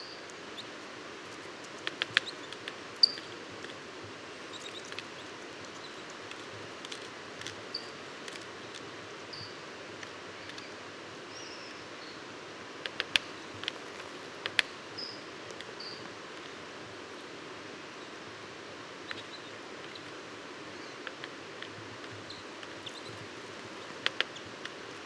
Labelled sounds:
White-throated Treerunner (Pygarrhichas albogularis)
- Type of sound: call